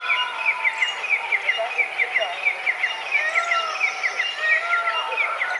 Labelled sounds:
Grey Francolin (Ortygornis pondicerianus)
- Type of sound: call
- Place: Coimbatore, Coimbatore, Tamil Nadu, India
- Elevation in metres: 550
- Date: 2018-02-20 17:00